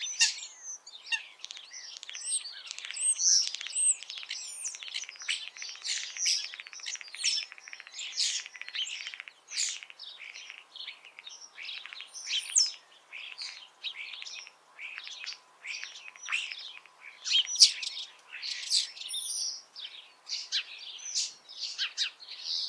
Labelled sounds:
Common Starling (Sturnus vulgaris)